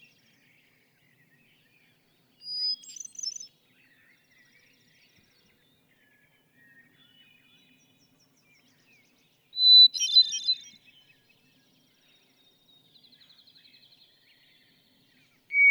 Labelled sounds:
Hermit Thrush (Catharus guttatus)
- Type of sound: song